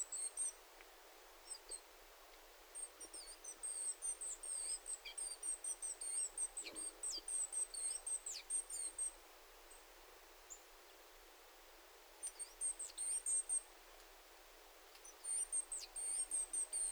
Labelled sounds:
Great Tit (Parus major)